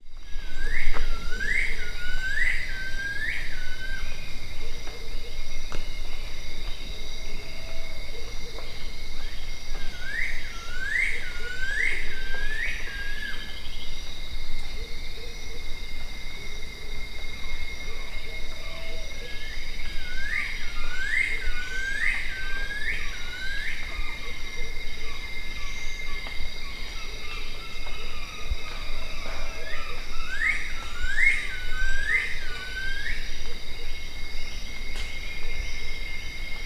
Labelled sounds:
Northern Barred Woodcreeper (Dendrocolaptes sanctithomae)
- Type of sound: song
- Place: Pooks Hill Lodge (near Springfield), Cayo District, Belize
- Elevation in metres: 90
- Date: 2023-04-20 05:09